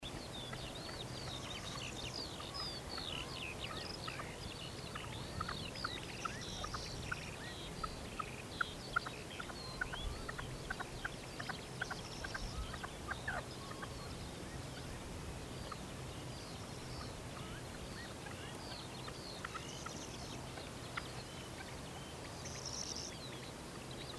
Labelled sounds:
Red-legged Partridge (Alectoris rufa)
- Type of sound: call
- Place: Tierra de Campos (near Villafáfila), Zamora, Castile and León, Spain
- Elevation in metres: 700
- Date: 2022-03-31 09:31